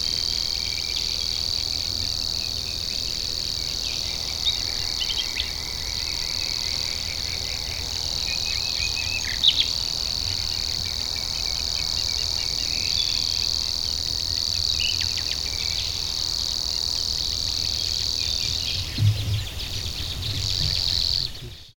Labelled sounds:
Savi's Warbler (Locustella luscinioides)
- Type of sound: song